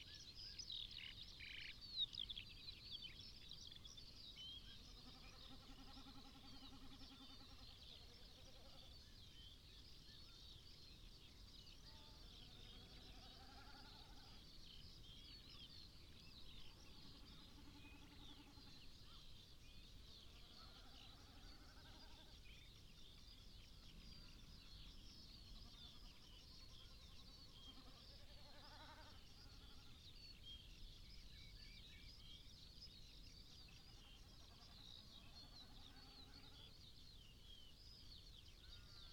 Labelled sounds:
Common Snipe (Gallinago gallinago)